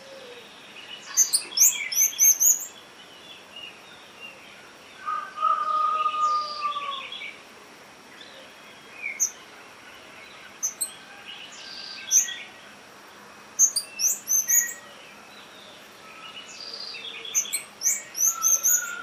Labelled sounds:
Crowned Slaty Flycatcher (Griseotyrannus aurantioatrocristatus)
- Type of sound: song